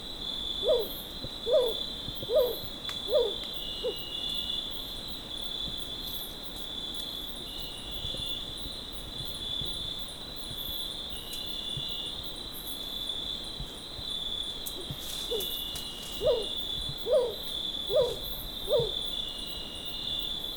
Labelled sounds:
Mottled Owl (Strix virgata)
- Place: Cali, Valle del Cauca, Colombia
- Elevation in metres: 2200
- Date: 2019-01-03 20:00